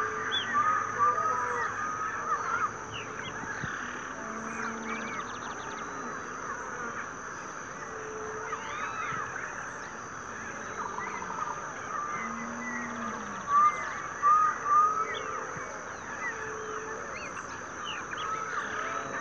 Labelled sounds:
Undulated Tinamou (Crypturellus undulatus)
- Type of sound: call